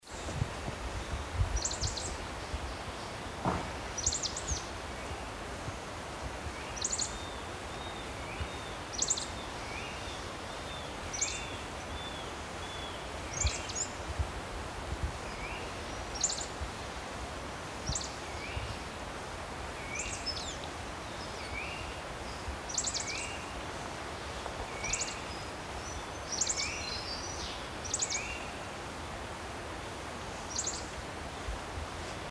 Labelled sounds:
Red-collared Myzomela (Myzomela rosenbergii)
- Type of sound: song
- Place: 7 corners, near Tari Gap, Southern Highlands, Papua New Guinea
- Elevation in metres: 2680
- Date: 2006-12-25 17:45
- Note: Not seen. Tape ref. B 478-487